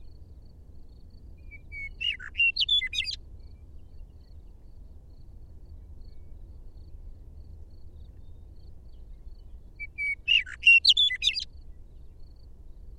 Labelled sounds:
Western Meadowlark (Sturnella neglecta)
- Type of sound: song